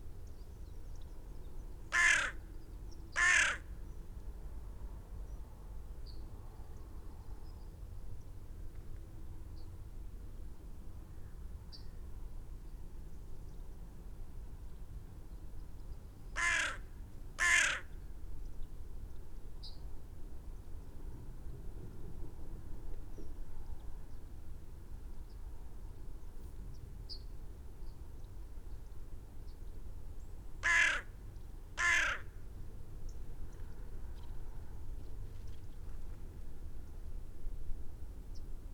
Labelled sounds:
Carrion Crow (Corvus corone)